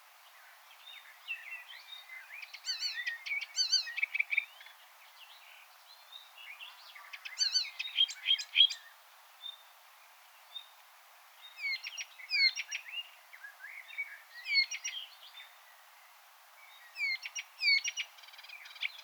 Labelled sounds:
Icterine Warbler (Hippolais icterina)
- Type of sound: song
- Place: Berlin, Berlin, Germany
- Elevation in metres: 60
- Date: 2017-06-05 08:30